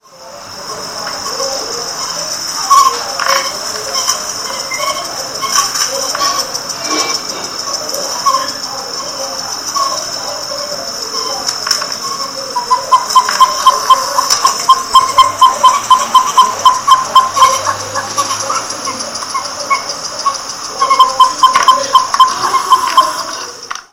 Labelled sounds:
Bare-faced Ibis (Phimosus infuscatus)
- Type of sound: call
- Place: Laguna del Diario, Maldonado, Uruguay
- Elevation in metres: 10
- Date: 2015-04-12 10:00
- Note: calls of two birds figthing and another near in the grassland of house near the lagoon